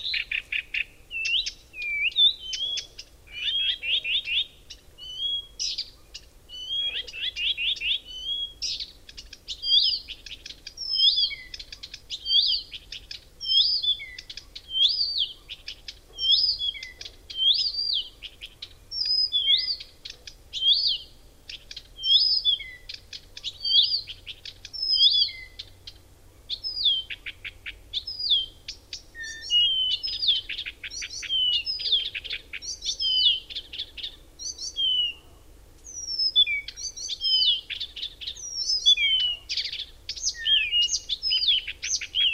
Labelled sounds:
Blyth's Reed Warbler (Acrocephalus dumetorum)